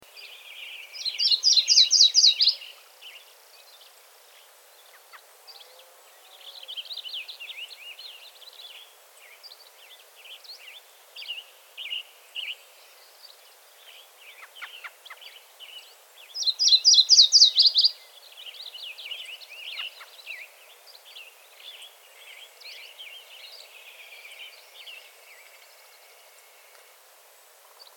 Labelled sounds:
Virginia's Warbler (Leiothlypis virginiae)
- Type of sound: song
- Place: Uncompahgre Plateau, Mesa Co., Colorado, United States
- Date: 2007-05-12 06:20